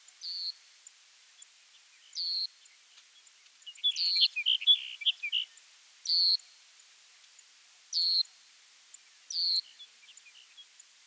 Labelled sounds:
Loggerhead Shrike (Lanius ludovicianus)
- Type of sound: song
- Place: Medano-Zapata Ranch, Colorado, United States
- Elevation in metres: 2400
- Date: 2015-03-21 07:32